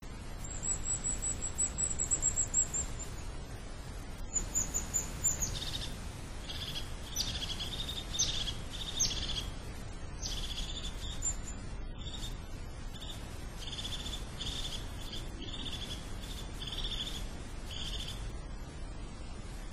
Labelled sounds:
European Crested Tit (Lophophanes cristatus)
- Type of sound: call
- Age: adult
- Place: Oravská Lesná, Námestovo District, Žilina Region, Slovakia
- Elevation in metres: 800
- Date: 2022-03-01 22:00
- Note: automatic recording